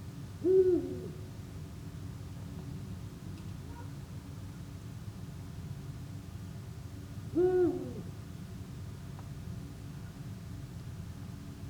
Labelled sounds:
Eurasian Eagle-Owl (Bubo bubo)